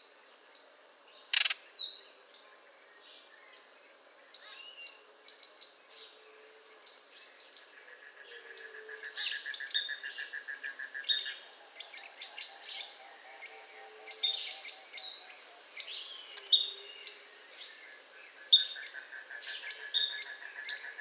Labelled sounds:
Streak-backed Oriole (Icterus pustulatus)